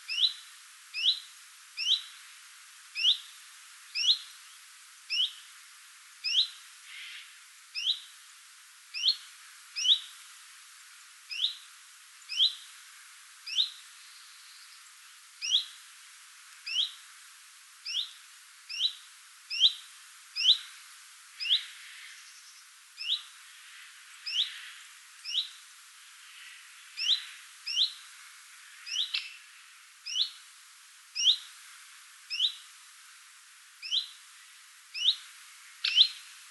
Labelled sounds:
Common Chiffchaff (Phylloscopus collybita)
- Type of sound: call